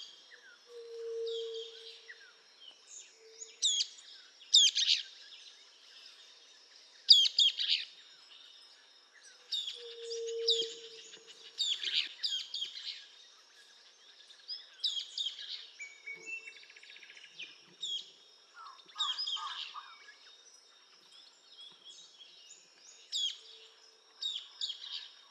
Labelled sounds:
Social Flycatcher (Myiozetetes similis)